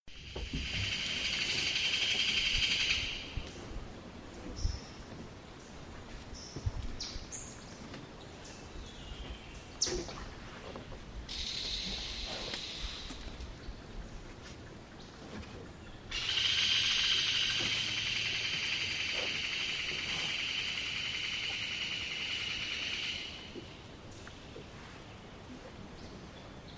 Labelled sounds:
Ringed Kingfisher (Megaceryle torquata)
- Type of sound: call
- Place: Atlantida, Honduras
- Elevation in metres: 0
- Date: 2015-02-15 10:30